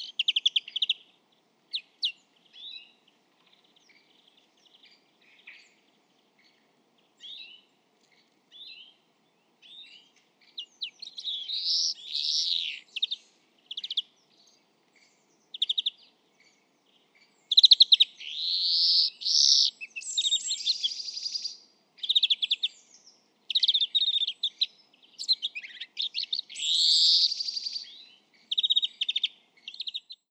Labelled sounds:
European Greenfinch (Chloris chloris)
- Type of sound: song